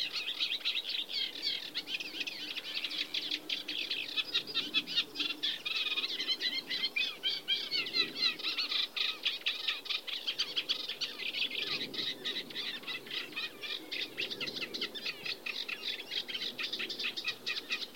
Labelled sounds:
Eurasian Reed Warbler (Acrocephalus scirpaceus)
- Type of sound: song